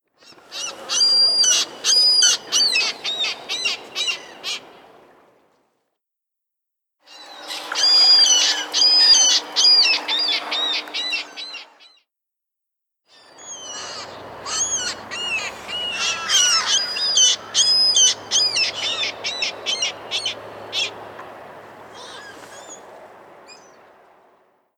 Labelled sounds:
Common Gull (Larus canus)
- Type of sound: call
- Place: Garda, Verona, Veneto, Italy
- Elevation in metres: 70
- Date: 2011-02-12 08:00